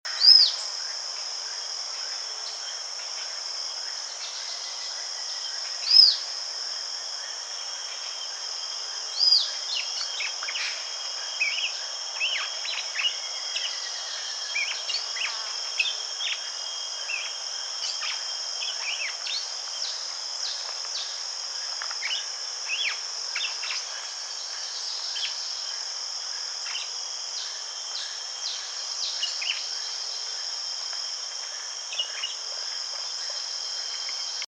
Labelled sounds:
Crimson-collared Tanager (Ramphocelus sanguinolentus)
- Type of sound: call
- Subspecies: sanguinolentus
- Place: south of Santa María Jacatepec, Oaxaca, Mexico
- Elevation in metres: 80
- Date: 2015-04-01 09:40
- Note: The quieter subsong in the 2nd half of the track is probably this species